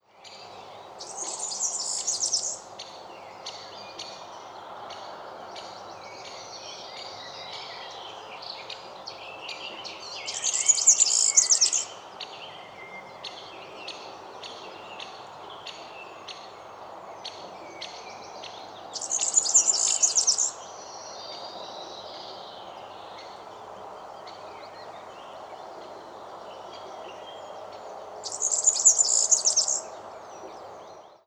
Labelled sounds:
European Serin (Serinus serinus)
- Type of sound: song
- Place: Furuboda, Kristianstad Municipality, Skåne län, Sweden
- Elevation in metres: 10
- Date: 2019-05-28 08:00